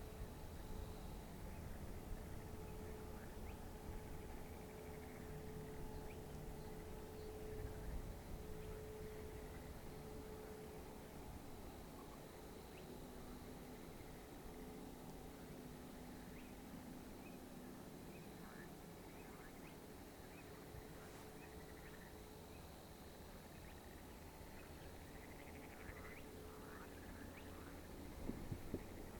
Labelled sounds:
Spotted Crake (Porzana porzana)
- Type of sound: song